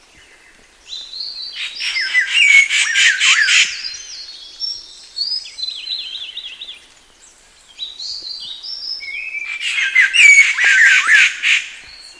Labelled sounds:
Malia (Malia grata)
- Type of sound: call, song
- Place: Lore Lindu National Park, Sulawesi, Indonesia
- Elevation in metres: 1900
- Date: 2015-09-17 10:00